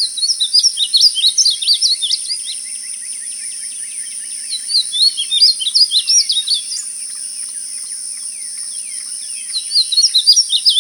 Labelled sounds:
Painted Bunting (Passerina ciris)
- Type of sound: song